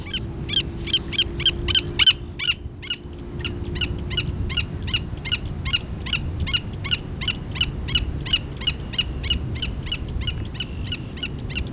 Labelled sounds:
Willet (Tringa semipalmata)
- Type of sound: alarm call
- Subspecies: semipalmata
- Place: Charlestown Breachway, Charlestown, Washington County, Rhode Island, United States
- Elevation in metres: 0
- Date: 2015-06-30 18:10